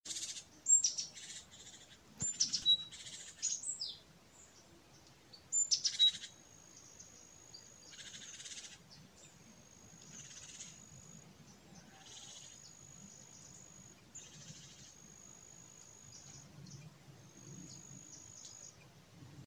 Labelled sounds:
Great Tit (Parus major)
- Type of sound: call
- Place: Zoljani, Općina Oprisavci, Brodsko-posavska županija, Croatia
- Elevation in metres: 80
- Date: 2021-08-12 09:00